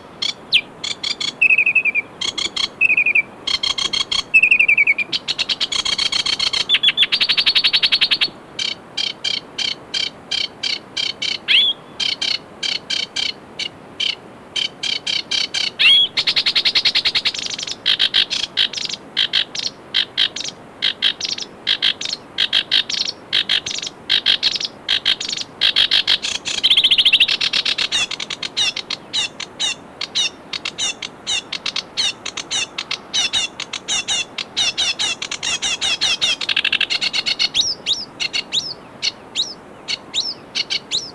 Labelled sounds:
Marsh Warbler (Acrocephalus palustris)
- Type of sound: song